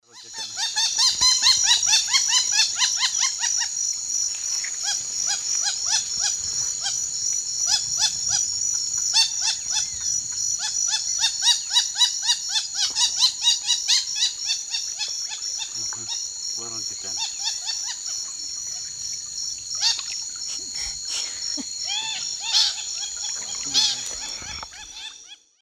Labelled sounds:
Wattled Jacana (Jacana jacana)
- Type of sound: alarm call
- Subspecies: intermedia
- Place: Sucumbíos: Imuyacocha (Lagartococha), Ecuador
- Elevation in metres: 190